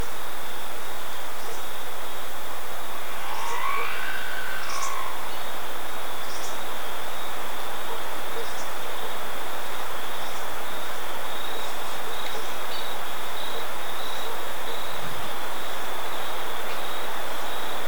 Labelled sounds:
Wattled Guan (Aburria aburri)
- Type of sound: song
- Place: Bremen-Quebrada Guaguas, Vereda Cruces, Filandia, Quindío, Colombia
- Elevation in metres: 1910
- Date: 2008-01-12 05:40
- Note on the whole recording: ID accurancy: 100%. Habitat: Understory of Low Montane humid forest. Code: OHM019B_0033 Aburria aburri. Equipment: Marantz PMD 222 with Sennheiser ME 66, TDK 60 SA-II